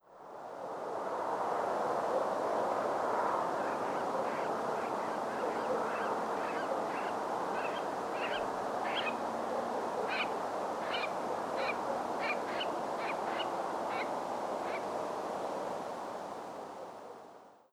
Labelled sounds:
Common Snipe (Gallinago gallinago)
- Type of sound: nocturnal flight call
- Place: Tartu, Tartu City, Tartu maakond, Estonia
- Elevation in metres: 70
- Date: 2022-04-11 23:00